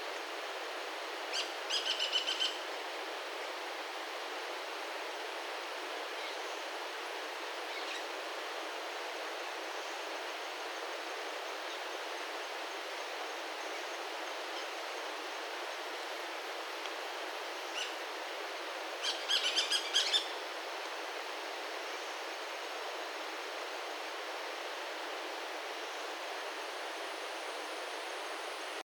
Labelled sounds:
White-eared Parakeet (Pyrrhura leucotis)